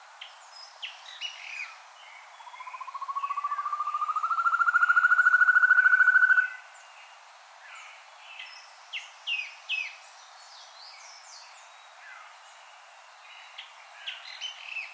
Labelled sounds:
Rufous-tailed Antthrush (Chamaeza ruficauda)
- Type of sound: song
- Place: Itatiaia National Park - Agulhas Negras road, Brazil
- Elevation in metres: 1800
- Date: 2016-09-18 06:30